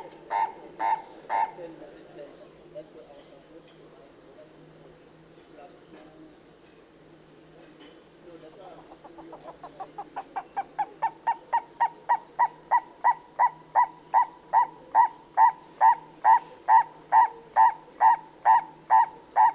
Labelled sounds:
Purple-crested Turaco (Gallirex porphyreolophus)
- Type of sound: song